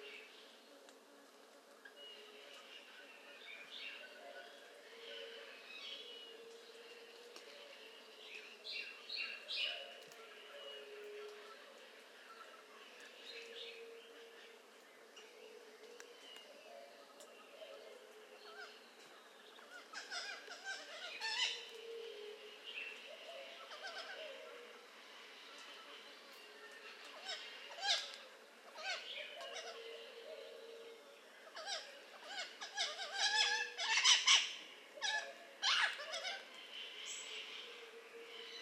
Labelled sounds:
White-fronted Amazon (Amazona albifrons)
- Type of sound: call